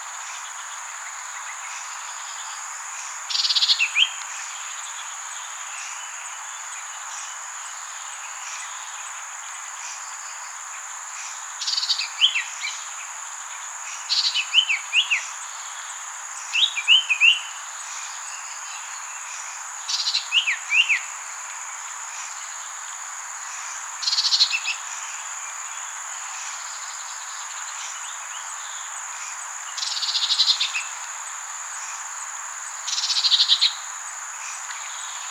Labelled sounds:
Common Iora (Aegithina tiphia)
- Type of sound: song